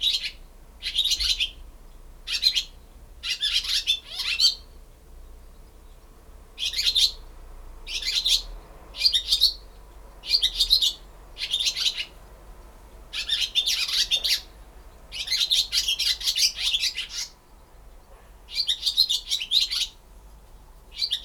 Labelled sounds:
Barn Swallow (Hirundo rustica)
- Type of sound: call